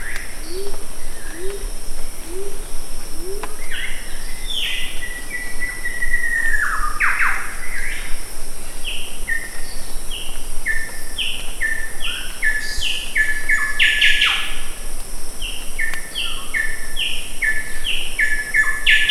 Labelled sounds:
Oriole Whistler (Pachycephala orioloides)
- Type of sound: song